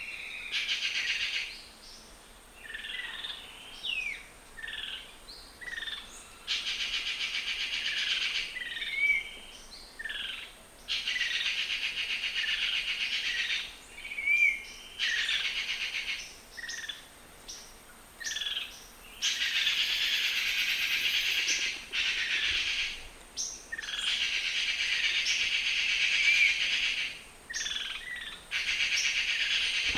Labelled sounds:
Rusty-winged Antwren (Herpsilochmus frater)
- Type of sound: call